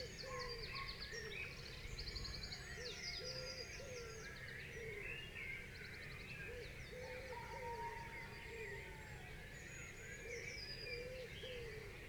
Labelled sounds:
Little Owl (Athene noctua)
- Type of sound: call